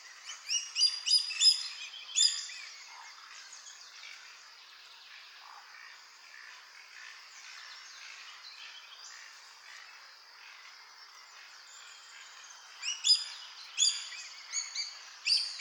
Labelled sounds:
Common Black Hawk (Buteogallus anthracinus)
- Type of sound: song